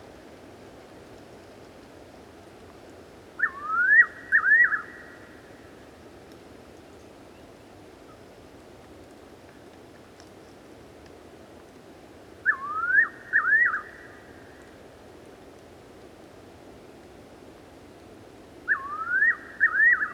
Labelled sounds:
Fiery-necked Nightjar (Caprimulgus pectoralis)
- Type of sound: song